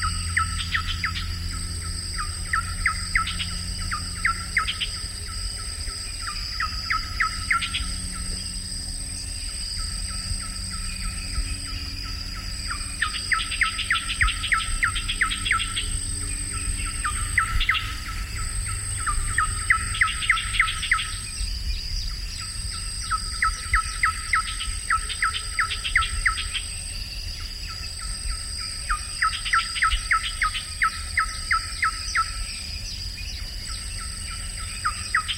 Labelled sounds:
Bold-striped Tit-Babbler (Mixornis bornensis)
- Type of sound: song